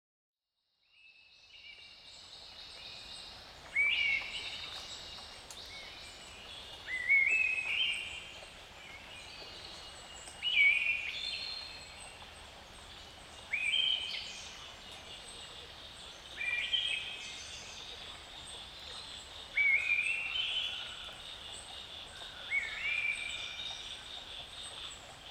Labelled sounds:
Bassian Thrush (Zoothera lunulata)
- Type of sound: song
- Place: Royal National Park, New South Wales, Australia
- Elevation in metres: 30
- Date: 2013-04-10 05:00